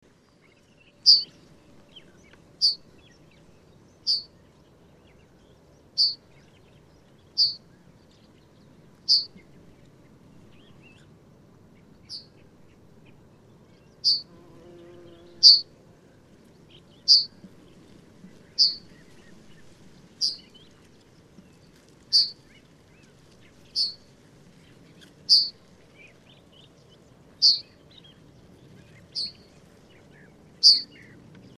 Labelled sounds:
Yellowhammer (Emberiza citrinella)
- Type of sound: call
- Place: Kirschgartshausen, Mannheim, Germany
- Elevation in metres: 97
- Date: 2010-04-05 08:27
- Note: male yellowhammer calling on singing-perch. Recording Equipment:Telinga Pro 7, Tascam HDP2